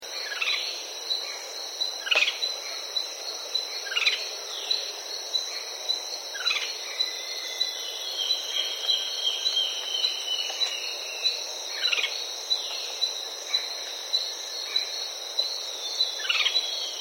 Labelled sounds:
Rusty-winged Antwren (Herpsilochmus frater)
- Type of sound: call
- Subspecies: frater
- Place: Serranía Pilón, Pilón Lajas Biosphere Reserve, Beni, Bolivia
- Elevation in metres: 350
- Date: 1997-04-11 6:30
- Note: Not seen. At 820 m